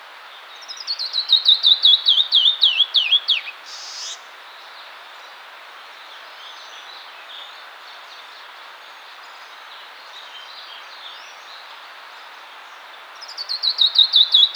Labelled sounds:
Canyon Wren (Catherpes mexicanus)
- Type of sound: song
- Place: Colorado (near Lyons), Boulder County, Colorado, United States
- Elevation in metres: 1700
- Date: 2017-06-23 10:07
- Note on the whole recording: A Canyon Wren singing from one of the cliff edges overlooking Old South Road, Lyons, Colorado